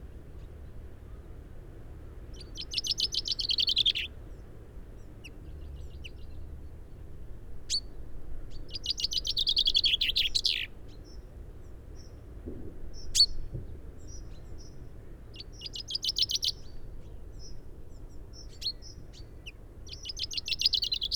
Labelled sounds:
Common Chaffinch (Fringilla coelebs)
- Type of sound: song